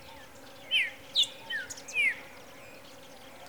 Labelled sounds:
Olivaceous Saltator (Saltator olivascens)
- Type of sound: song
- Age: adult
- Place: Santa Ana (near Machuruca), Carirubana, Falcón, Venezuela
- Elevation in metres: 360
- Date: 2022-09-25 08:00